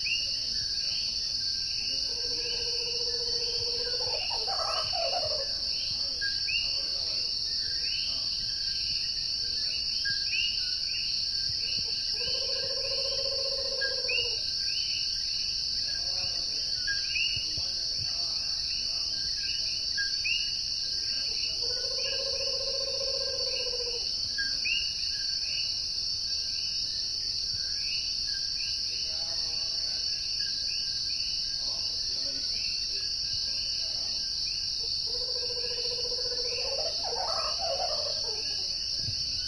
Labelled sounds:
Puerto Rican Owl (Gymnasio nudipes)
- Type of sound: call